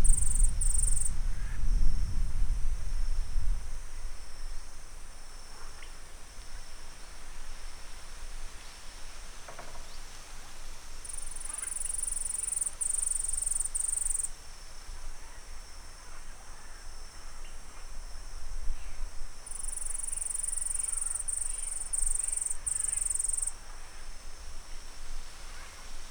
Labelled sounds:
Gilded Sapphire (Hylocharis chrysura)
- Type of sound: song